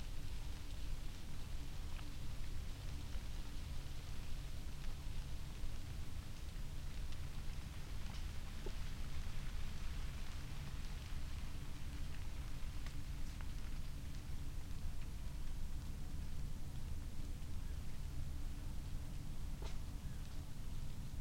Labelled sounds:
Tawny Owl (Strix aluco)
- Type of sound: call